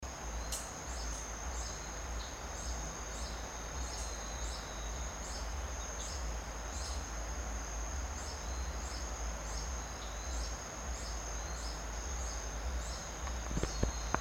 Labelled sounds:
Orange-billed Sparrow (Arremon aurantiirostris)
- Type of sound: call
- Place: Río Santiago Nature Resort, Masica, Atlántida, Honduras
- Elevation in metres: 160
- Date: 2016-02-03 15:00